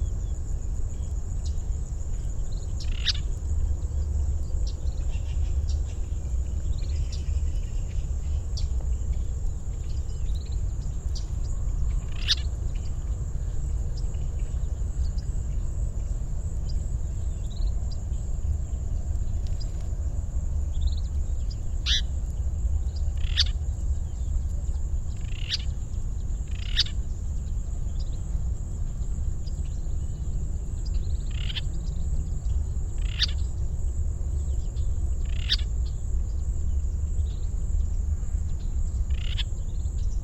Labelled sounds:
White-throated Flycatcher (Empidonax albigularis)